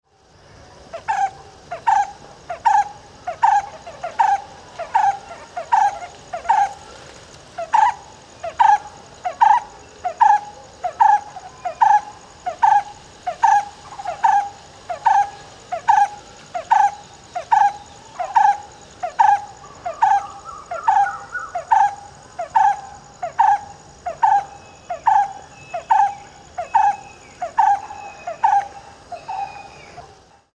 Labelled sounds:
Brown-headed Barbet (Psilopogon zeylanicus)